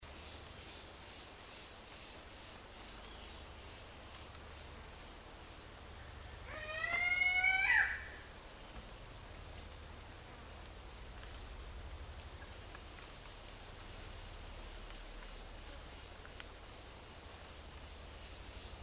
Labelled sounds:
Grey-headed Kite (Leptodon cayanensis)
- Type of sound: call
- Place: Bosque Ripario Rio Bodoquero - Vd San Jorge; Morelia, Caquetá, Colombia
- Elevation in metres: 240
- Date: 2021-11-21 11:00